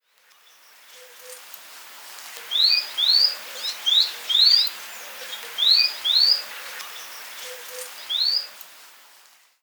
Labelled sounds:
Red-billed Firefinch (Lagonosticta senegala)
- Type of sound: call
- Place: Bissau, Bissau, Guinea-Bissau
- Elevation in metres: 30
- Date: 2020-01-14 07:44